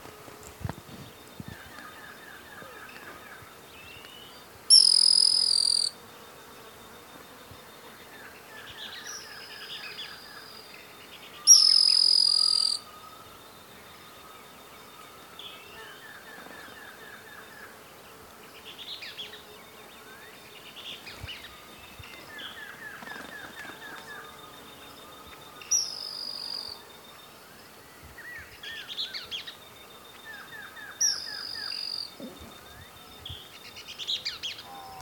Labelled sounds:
Plain Inezia (Inezia inornata)
- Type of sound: song
- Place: Estancia Garay Cué, San Alfredo, Concepción, Paraguay
- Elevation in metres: 160
- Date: 2014-09-16 07:00